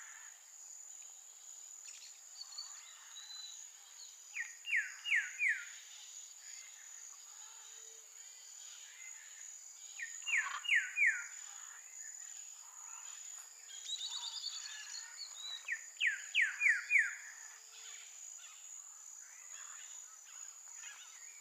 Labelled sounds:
Blue-grey Saltator (Saltator coerulescens)
- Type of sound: song